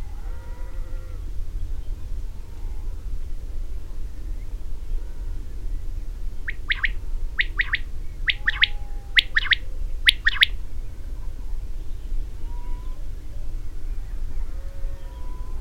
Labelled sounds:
Common Quail (Coturnix coturnix)
- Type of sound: call